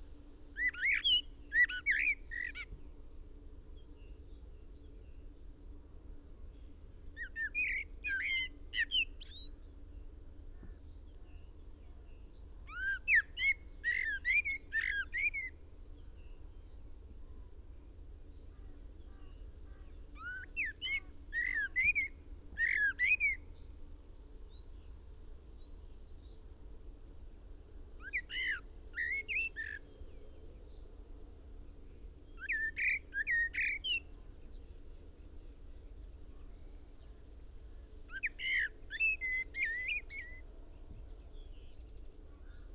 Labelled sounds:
Common Blackbird (Turdus merula)
- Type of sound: song